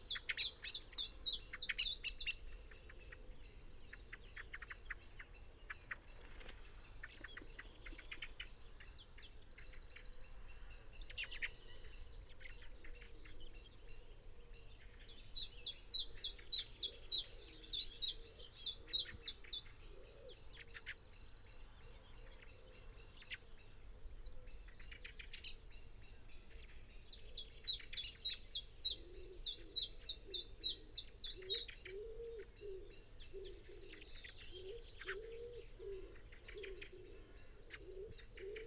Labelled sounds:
Common Blackbird (Turdus merula)